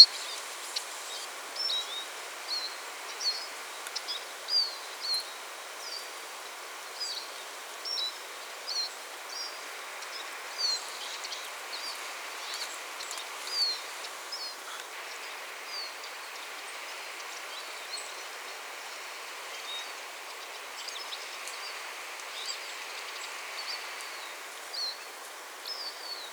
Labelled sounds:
Eurasian Siskin (Spinus spinus)
- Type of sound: call